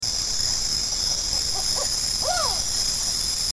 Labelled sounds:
Black-and-white Owl (Strix nigrolineata)
- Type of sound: song
- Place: Rio Canandé Reserve, Esmeraldas, Ecuador
- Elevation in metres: 800
- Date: 2009-08-02 16:00